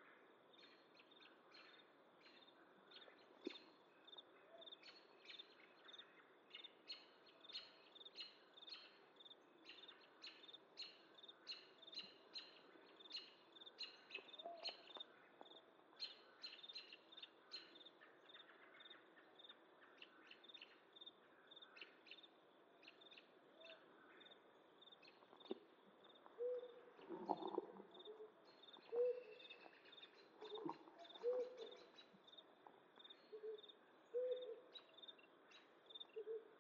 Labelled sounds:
Flammulated Owl (Psiloscops flammeolus)